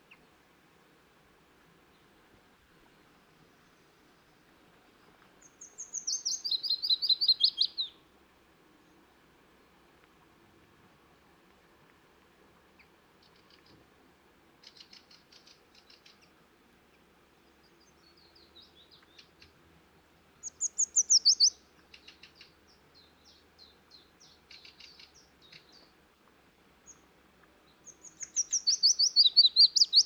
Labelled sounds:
Willow Warbler (Phylloscopus trochilus)
- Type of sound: song